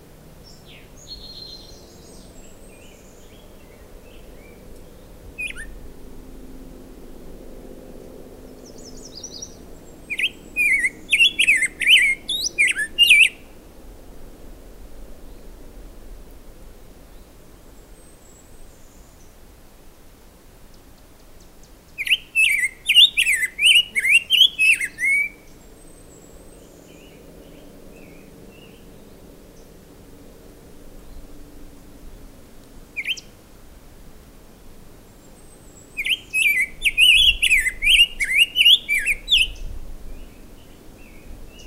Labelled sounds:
Rose-breasted Grosbeak (Pheucticus ludovicianus)
- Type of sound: song